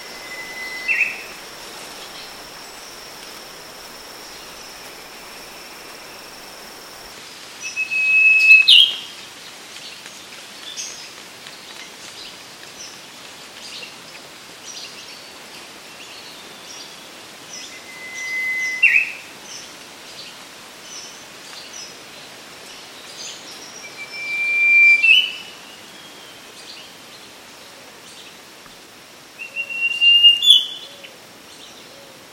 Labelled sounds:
Tanimbar Bush Warbler (Horornis carolinae)
- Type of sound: song